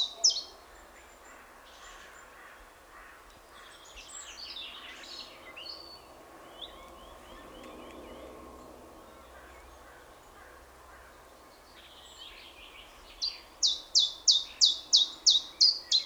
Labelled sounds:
Common Chiffchaff (Phylloscopus collybita)
- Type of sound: song